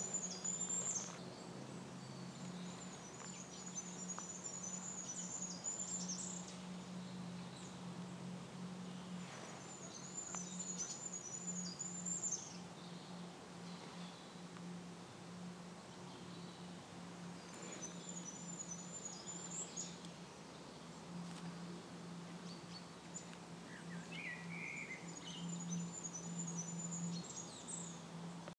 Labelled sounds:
Goldcrest (Regulus regulus)
- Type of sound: song